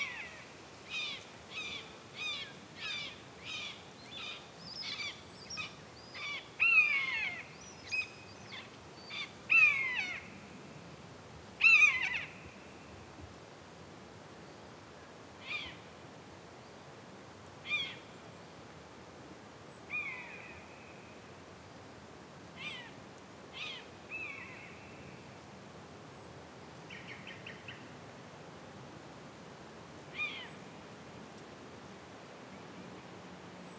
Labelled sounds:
Common Buzzard (Buteo buteo)